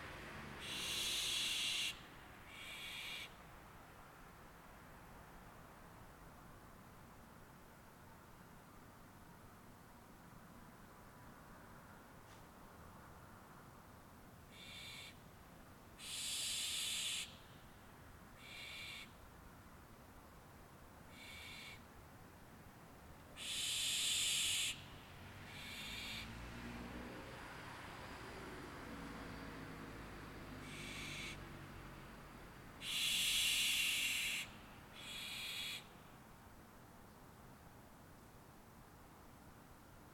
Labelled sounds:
Western Barn Owl (Tyto alba)